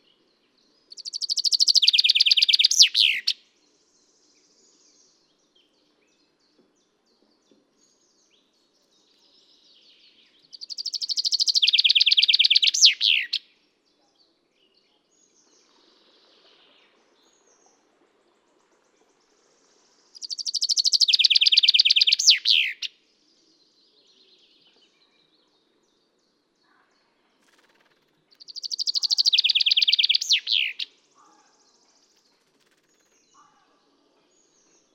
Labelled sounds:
Common Chaffinch (Fringilla coelebs)